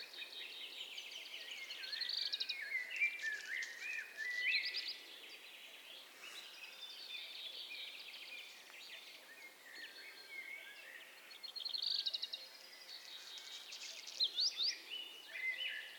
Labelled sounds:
Black Redstart (Phoenicurus ochruros)